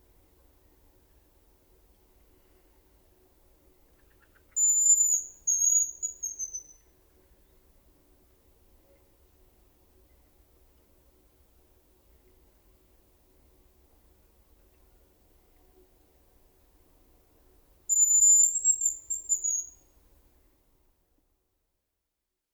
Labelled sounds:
Hazel Grouse (Tetrastes bonasia)
- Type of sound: song